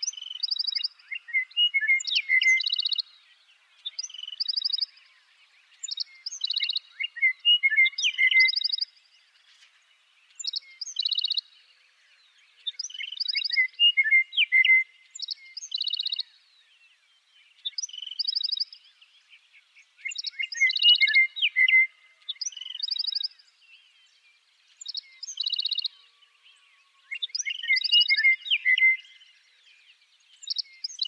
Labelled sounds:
Scott's Oriole (Icterus parisorum)
- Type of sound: dawn song